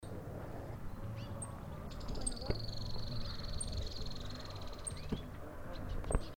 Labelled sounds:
Rusty-vented Canastero (Asthenes dorbignyi)
- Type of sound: song
- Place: Azul Pampa, Jujuy, Argentina
- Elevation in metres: 3500
- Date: 2012-02-12 09:00